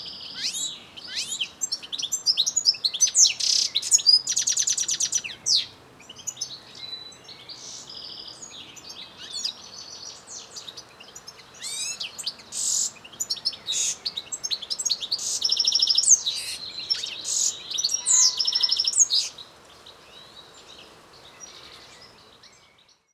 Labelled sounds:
European Goldfinch (Carduelis carduelis)
- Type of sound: song